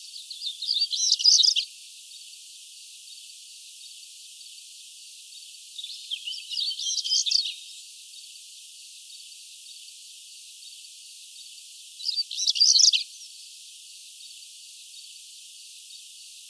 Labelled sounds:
European Stonechat (Saxicola rubicola)
- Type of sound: song
- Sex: male
- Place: Uzein, Pyrénées-Atlantiques, Aquitaine, France
- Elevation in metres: 180
- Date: 2014-05-18 09:00